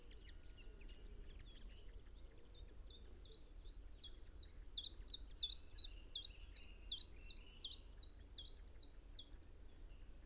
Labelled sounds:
Common Chiffchaff (Phylloscopus collybita)
- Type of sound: song
- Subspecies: collybita
- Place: Ryedale District, (near West Lutton), North Yorkshire, England, United Kingdom
- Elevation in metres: 100
- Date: 2019-04-07 07:24